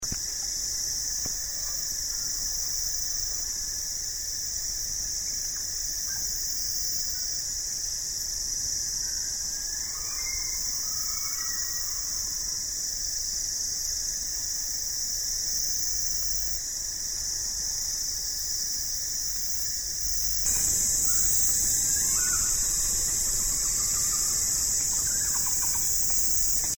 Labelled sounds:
Sula Megapode (Megapodius bernsteinii)
- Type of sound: call, song
- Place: north of Kawalu, Peleng (site 1), Indonesia
- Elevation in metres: 50
- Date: 2011-06-27 08:10
- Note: Distant - but you can hear some notes before the song -the interval between calls was up to five minutes. The track has been cut significantly to fit both song phrases together